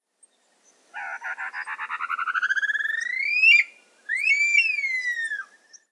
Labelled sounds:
Upland Sandpiper (Bartramia longicauda)
- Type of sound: call
- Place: Unorganized Yukon, Yukon, Yukon, Canada
- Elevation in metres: 420
- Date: 2019-05-19 06:30